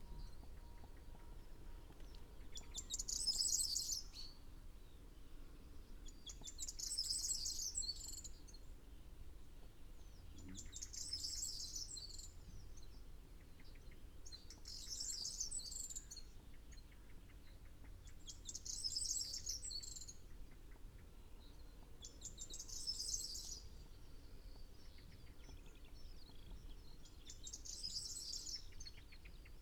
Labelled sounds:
Corn Bunting (Emberiza calandra)
- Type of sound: song
- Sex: male
- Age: adult
- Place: Ryedale District (near West Lutton), North Yorkshire, England, United Kingdom
- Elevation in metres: 90
- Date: 2021-02-21 07:52